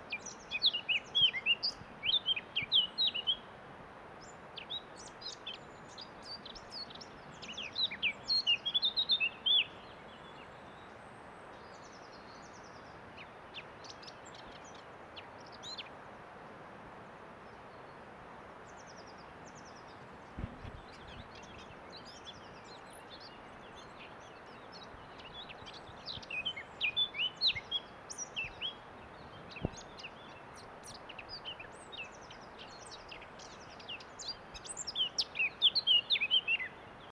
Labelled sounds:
Eurasian Blackcap (Sylvia atricapilla)
- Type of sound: song